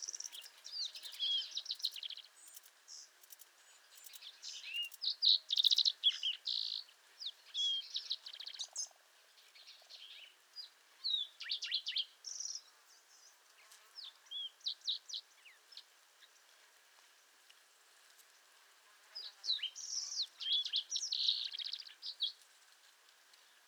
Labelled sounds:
Green-tailed Towhee (Pipilo chlorurus)